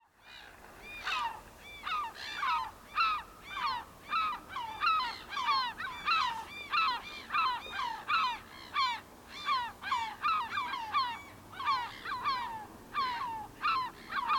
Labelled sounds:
Yellow-legged Gull (Larus michahellis)
- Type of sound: call
- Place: Estuário do Âncora, Caminha, Viana do Castelo, Portugal
- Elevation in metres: 0
- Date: 2022-01-30 13:42